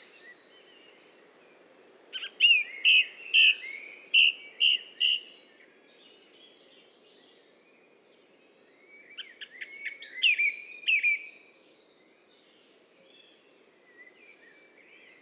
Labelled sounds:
Song Thrush (Turdus philomelos)
- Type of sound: song